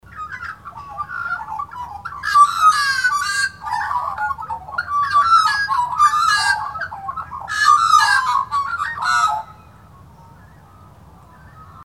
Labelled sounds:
Australian Magpie (Gymnorhina tibicen)
- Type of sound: song
- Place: Athelstone, Australia
- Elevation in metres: 160
- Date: 2012-07-21 6:30
- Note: At the end ot the song, you can just hear a reply in the distance